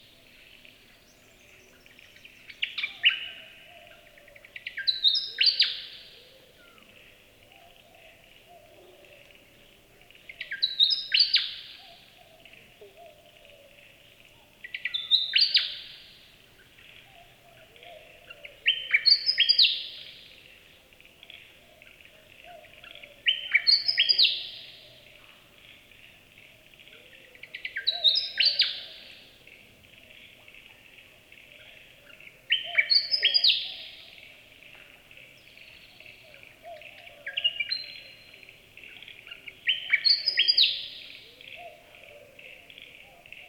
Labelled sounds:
Willie Wagtail (Rhipidura leucophrys)
- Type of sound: song
- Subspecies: leucophrys
- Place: Dunn's Swamp, near Rylstone, NSW, Australia
- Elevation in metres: 650
- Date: 2013-10-16 05:00
- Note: Singing pre-dawn